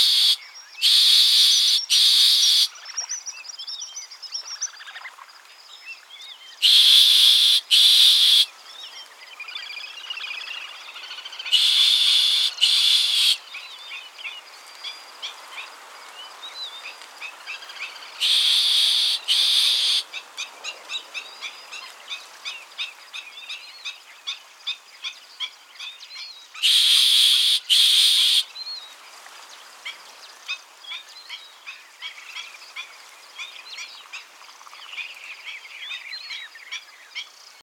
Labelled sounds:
Northern Fiscal (Lanius humeralis)
- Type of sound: call